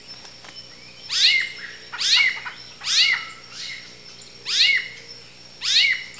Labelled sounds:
White-throated Thrush (Turdus assimilis)
- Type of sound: call
- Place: Rancho Cielito, Tamaulipas, Mexico
- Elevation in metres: 100
- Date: 2000-06-04 09:00
- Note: ID certainty 100%. (Archiv. tape 103 side A track 12 seq. B)